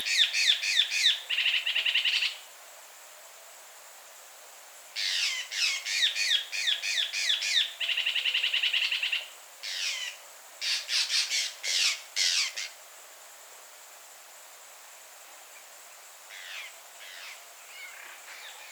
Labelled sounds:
Fork-tailed Drongo (Dicrurus adsimilis)
- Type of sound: song
- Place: Gede (near Watamu), Malindi, Kilifi County, Kenya
- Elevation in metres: 10
- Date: 2022-04-22 04:30
- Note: dawn song of same bird as XC756266, XC756267, XC756270 and XC756271, but another 2 minutes later has changed again to a different motive, this time much more agitated. Bird also flying away to a different perch towards end of recording, but not changing tune